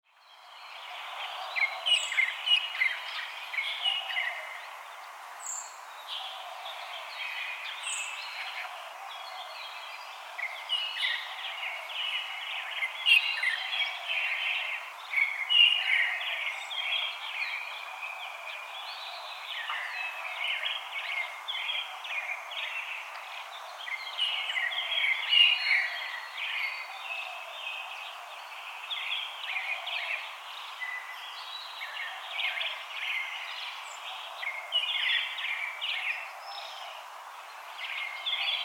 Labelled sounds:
Pale Thrush (Turdus pallidus)
- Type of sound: call, song
- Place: Tianlin Community, Shanghai, China
- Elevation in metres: 10
- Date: 2022-03-11 06:00